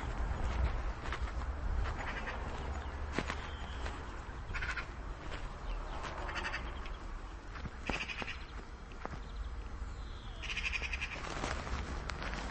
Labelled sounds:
Eurasian Magpie (Pica pica)
- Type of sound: call